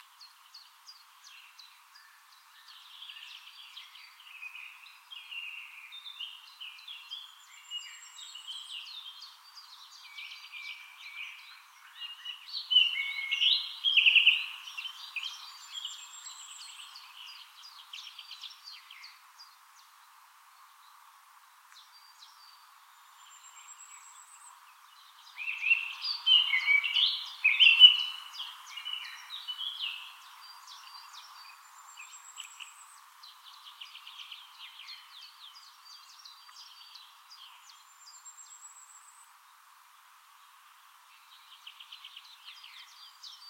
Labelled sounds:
Eurasian Blackcap (Sylvia atricapilla)
- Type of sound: song